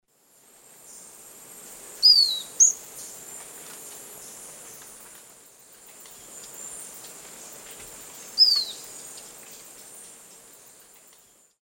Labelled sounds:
Ruddy-tailed Flycatcher (Terenotriccus erythrurus)
- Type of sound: call, song
- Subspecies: fulvigularis
- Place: Esmeraldas: Playa de Oro, village and vicinity, Río Santiago, Ecuador
- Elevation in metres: 80
- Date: 1997-08-15